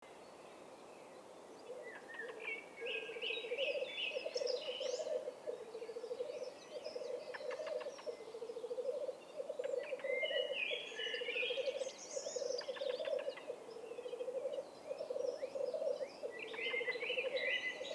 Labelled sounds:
Black Grouse (Lyrurus tetrix)
- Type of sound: song
- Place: Treschenu-Creyers, Drome, Rhone-Alpes, France
- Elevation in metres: 1600
- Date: 2013-06-04 06:00
- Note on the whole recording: micro nu